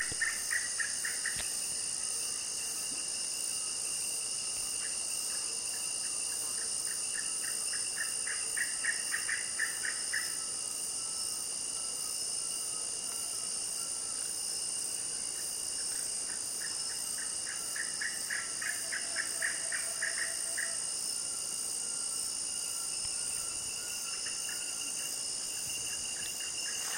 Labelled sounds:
Yellow-whiskered Greenbul (Eurillas latirostris)
- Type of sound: call
- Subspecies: congener
- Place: Walk into 'Abrafo forest'. From track W of R82. Near Odumase Abrafo. Near Kakum NP, Twifo, Central, Ghana
- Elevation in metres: 190
- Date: 2017-11-25 16:26